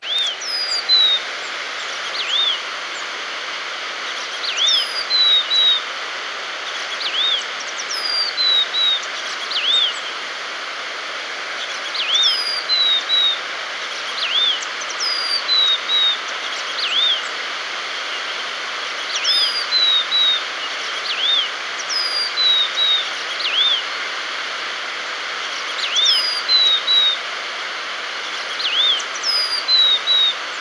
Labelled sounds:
Streaked Laughingthrush (Trochalopteron lineatum)
- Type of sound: song
- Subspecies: setafer
- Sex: female, male
- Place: Rasuwa (near Langtang), Bagmati, Central Region, Nepal
- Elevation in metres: 2100
- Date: 2012-03-06 09:00
- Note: Sound from a video (digital camera : Canon S95) Extracted using Audacity (Highpass filter + amplification)